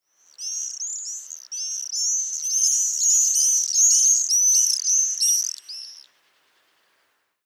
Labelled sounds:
Common Swift (Apus apus)
- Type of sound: flight call
- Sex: female, male
- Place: Tartu, Tartu City, Tartu maakond, Estonia
- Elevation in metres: 70
- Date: 2021-07-17 19:30